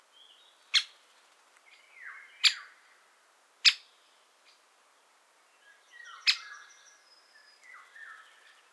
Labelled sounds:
Great Spotted Woodpecker (Dendrocopos major)
- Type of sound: call
- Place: Kampinos NP, mazowieckie, Poland
- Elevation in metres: 70
- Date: 2020-07-14 07:15